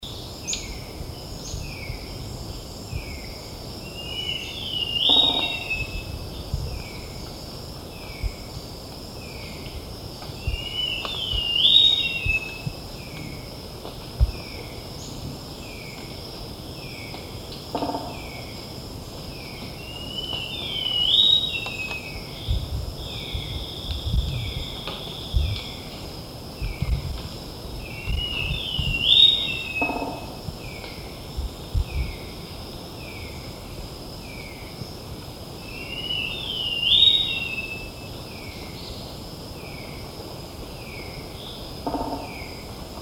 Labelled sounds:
Foothill Schiffornis (Schiffornis aenea)
- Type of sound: song
- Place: Morona-Santiago: w-slope Cord. de Cutucú, Ecuador
- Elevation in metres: 1390
- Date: 2002-08-24 11:40